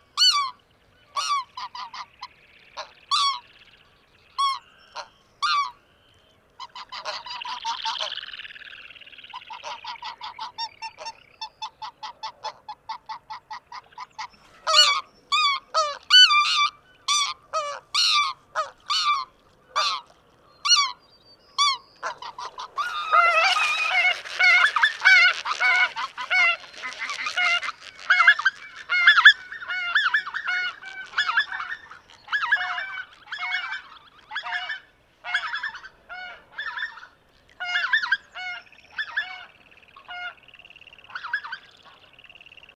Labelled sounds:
Greater White-fronted Goose (Anser albifrons)
- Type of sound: call